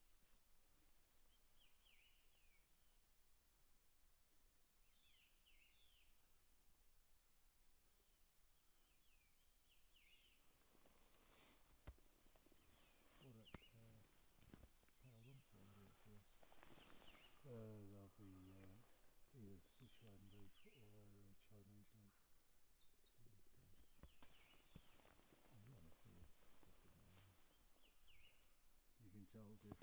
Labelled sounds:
Hodgson's Treecreeper (Certhia hodgsoni)
- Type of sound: song